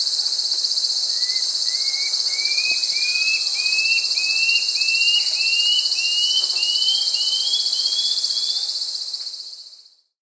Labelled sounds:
Common Scale-backed Antbird (Willisornis poecilinotus)
- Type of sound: song
- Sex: male
- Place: Reserva Natural Palmarí, Rio Javarí, AM, Brazil
- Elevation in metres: 80
- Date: 2019-01-17 09:30